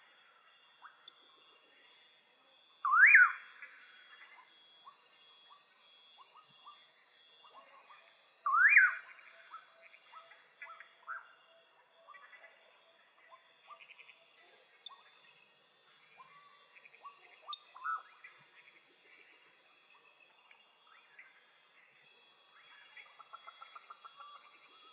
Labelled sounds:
Pauraque (Nyctidromus albicollis)